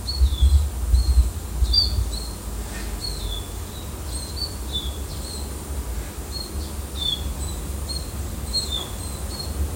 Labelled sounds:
Scaly-breasted Munia (Lonchura punctulata)
- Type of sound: call
- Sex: female, male
- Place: Stapok area of Batu Kawa, Bahagian Kuching, Sarawak, Malaysia
- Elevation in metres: 20
- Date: 2018-11-07 12:24
- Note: A group of birds are cleaning themselves near a puddle. There are both adults and juveniles in the group. Same group of birds as XC441707 and XC441706